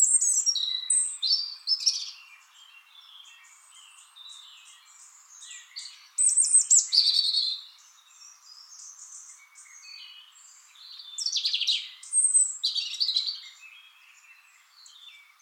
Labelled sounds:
European Robin (Erithacus rubecula)